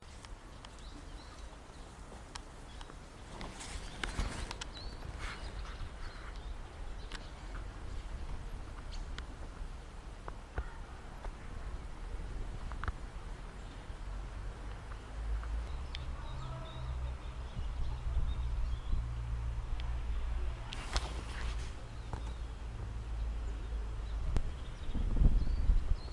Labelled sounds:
Eurasian Siskin (Spinus spinus)
- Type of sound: call, song
- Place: Tifanet. Fabryka ruchu. Bułka A. (near Kęty), Powiat oświęcimski, Małopolskie, Poland
- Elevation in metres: 280
- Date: 2021-12-31 13:00
- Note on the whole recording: birds on a trees between the blocks, strong wind in the background